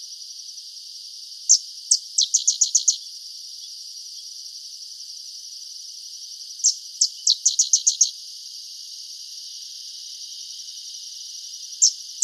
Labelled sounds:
Sedge Wren (Cistothorus stellaris)
- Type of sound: song